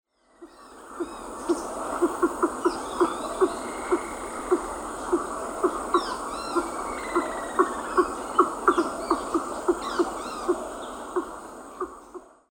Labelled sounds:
Rufous Motmot (Baryphthengus martii)
- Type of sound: alarm call
- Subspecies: semirufus
- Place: Esmeraldas: Playa de Oro, village and vicinity, Río Santiago, Ecuador
- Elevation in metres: 60
- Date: 1996-09-26